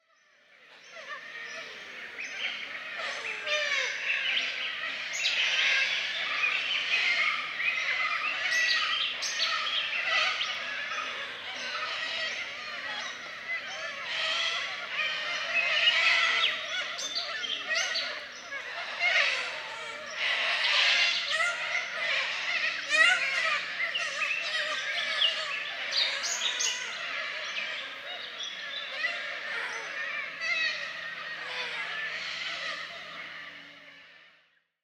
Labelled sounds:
Little Corella (Cacatua sanguinea)
- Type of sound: flight call
- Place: Middle Point, Northern Territory, Australia
- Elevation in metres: 0
- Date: 2012-10-25 08:00
- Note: Large flock of Little Corellas flying over the forest